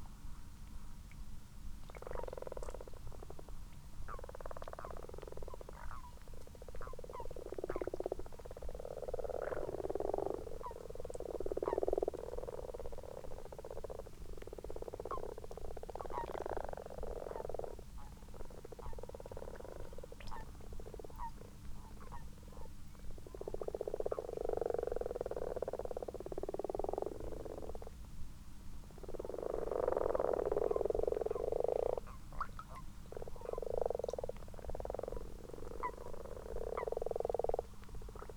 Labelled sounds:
Common Frog (Rana temporaria)
- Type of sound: advertisement call